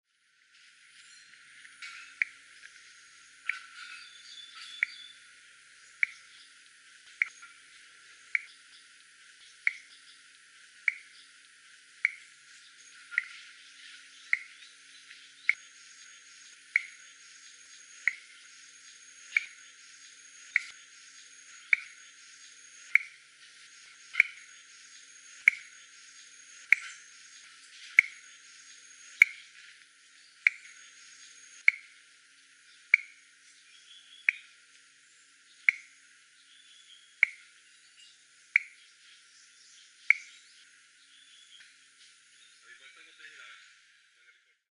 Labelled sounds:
Orange Fruit Dove (Ptilinopus victor)
- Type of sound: song
- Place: Bobby's Farm, Nabogiono, Waiyevo, Taveuni, Fiji
- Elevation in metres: 10
- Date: 2012-06-19 15:48